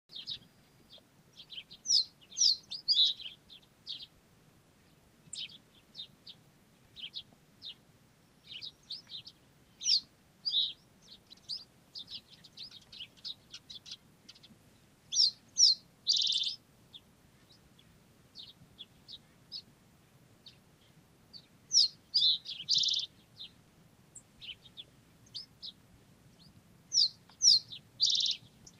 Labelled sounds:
Common Reed Bunting (Emberiza schoeniclus)
- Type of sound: song
- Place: Oder-Spree (near Tauche), Brandenburg, Germany
- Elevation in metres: 60
- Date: 2019-07-13 04:56